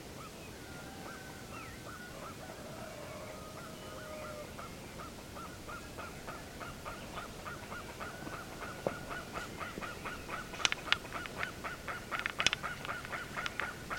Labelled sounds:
Andean Guan (Penelope montagnii)
- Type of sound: call